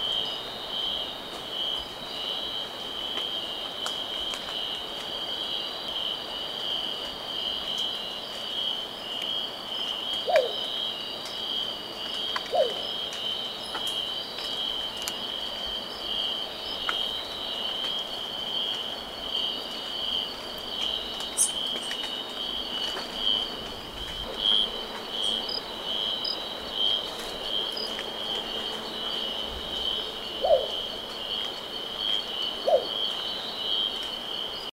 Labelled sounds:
Mottled Owl (Strix virgata)
- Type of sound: call